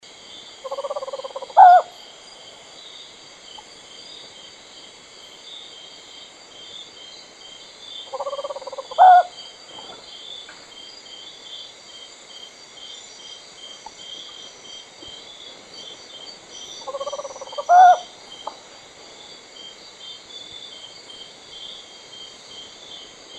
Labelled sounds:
Tropical Screech Owl (Megascops choliba)
- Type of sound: song
- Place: RNA El Paujil, Colombia
- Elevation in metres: 200
- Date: 2014-03-01